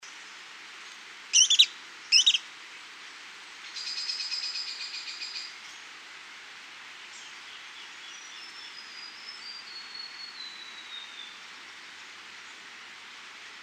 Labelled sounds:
Serra do Mar Tyrannulet (Phylloscartes difficilis)
- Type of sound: song
- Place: Itatiaia National Park. Agulhas Negras road, Brazil
- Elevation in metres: 2100
- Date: 2001-03-17 06:20
- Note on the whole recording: montane forest - single bird